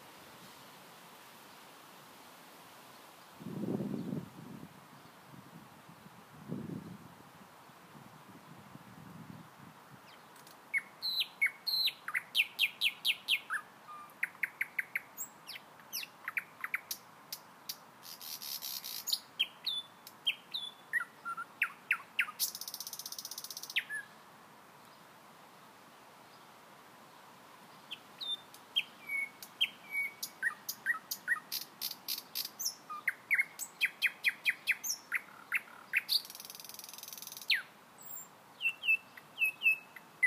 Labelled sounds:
Thrush Nightingale (Luscinia luscinia)
- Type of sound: song